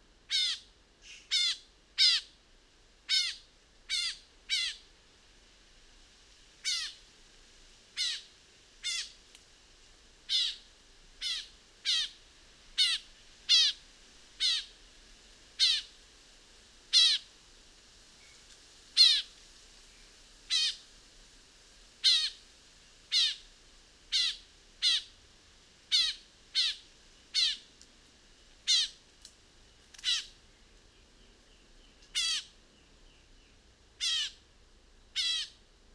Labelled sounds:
Grey Catbird (Dumetella carolinensis)
- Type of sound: alarm call